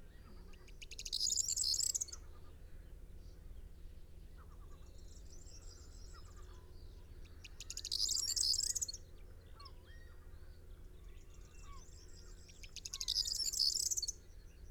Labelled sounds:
Corn Bunting (Emberiza calandra)
- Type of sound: song